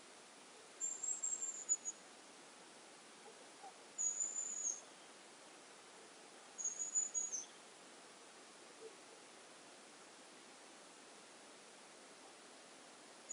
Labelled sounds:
European Crested Tit (Lophophanes cristatus)
- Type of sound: call